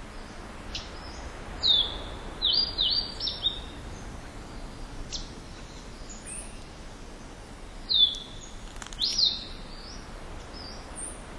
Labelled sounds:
Sooty Fox Sparrow (Passerella unalaschcensis)
- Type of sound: song